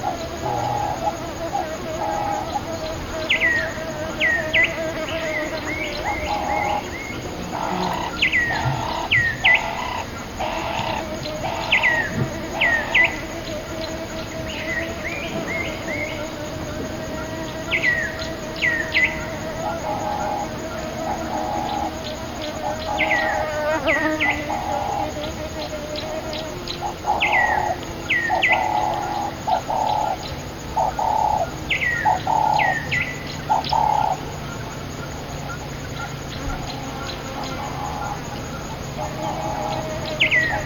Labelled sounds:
Ring-necked Dove (Streptopelia capicola)